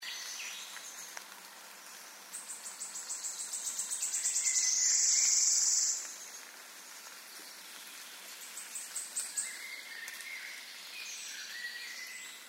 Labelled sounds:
Wood Warbler (Phylloscopus sibilatrix)
- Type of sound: song
- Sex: male
- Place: Vouillé, Vienne, Poitou-Charentes, France
- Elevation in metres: 150
- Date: 2015-06-15 16:00
- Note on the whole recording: Mixed forest, hardwood plot (mainly beech). Complete song (the 2 parts) by a single male